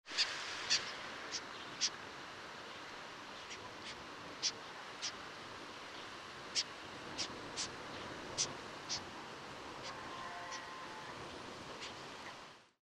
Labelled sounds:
Black-and-rufous Swallow (Hirundo nigrorufa)
- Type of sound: call
- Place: Kalwelwa area, Mwinilunga, North-Western province, Zambia
- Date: 2019-09-21 09:30